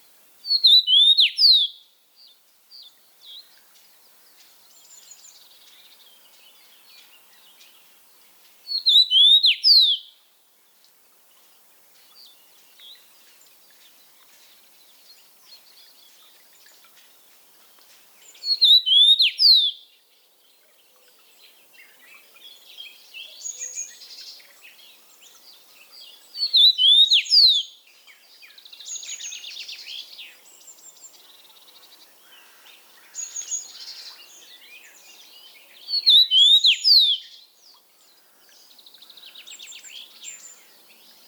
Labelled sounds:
Common Rosefinch (Carpodacus erythrinus)